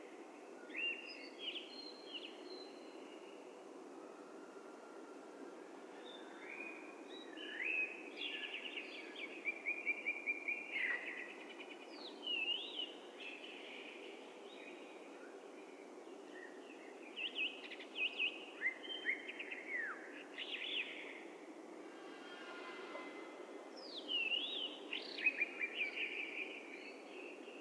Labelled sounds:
Chinese Blackbird (Turdus mandarinus)
- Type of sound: dawn song